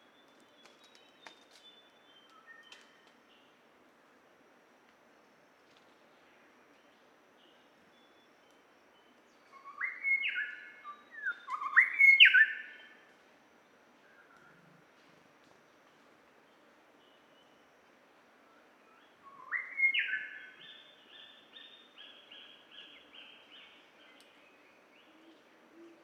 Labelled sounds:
Rufous Shrikethrush (Colluricincla rufogaster)
- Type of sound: song